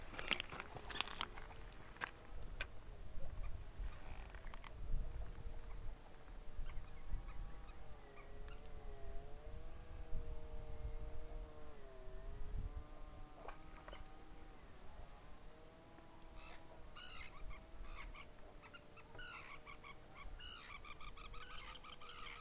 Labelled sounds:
Common Tern (Sterna hirundo)
- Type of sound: begging call, call
- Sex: female, male
- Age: adult
- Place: Rùm Ferry Terminal, Highland Council, Scotland, United Kingdom
- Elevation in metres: 0
- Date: 2021-07-08 11:30
- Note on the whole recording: pair of common terns, male plunge diving for fish and female begging calls as he feeds her. Common Eider with young in background